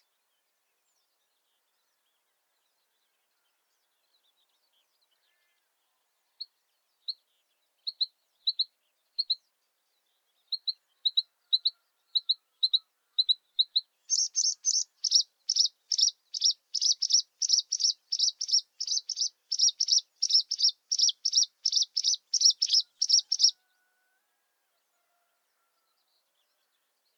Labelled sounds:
Bluethroat (Luscinia svecica)
- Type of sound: song